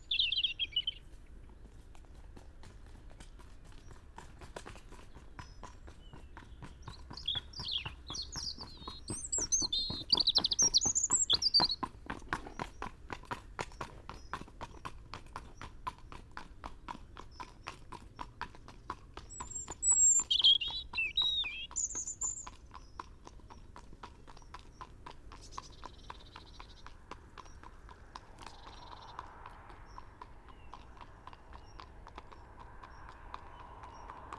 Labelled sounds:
European Robin (Erithacus rubecula)
- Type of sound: song